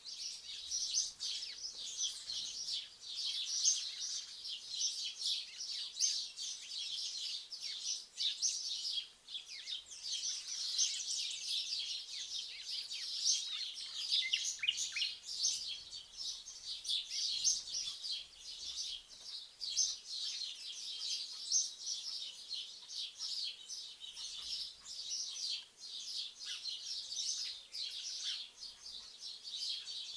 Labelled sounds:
House Sparrow (Passer domesticus)